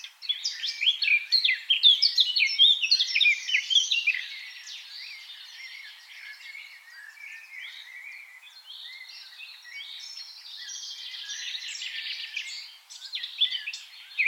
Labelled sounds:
Eurasian Blackcap (Sylvia atricapilla)
- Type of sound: song